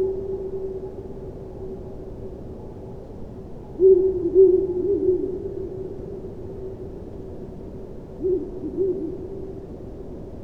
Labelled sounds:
Ural Owl (Strix uralensis)
- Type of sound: song